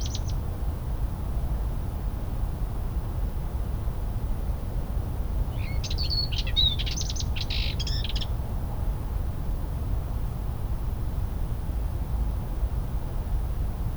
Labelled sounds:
Eastern Subalpine Warbler (Curruca cantillans)
- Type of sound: song